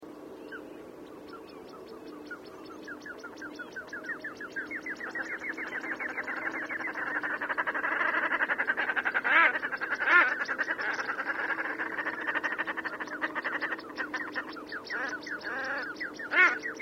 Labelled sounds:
Common Shelduck (Tadorna tadorna)
- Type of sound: call
- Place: Fraga, Baix Cinca, Aragó, Spain
- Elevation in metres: 100
- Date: 2018-03-29 10:00
- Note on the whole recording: Group of birds, several interactions between them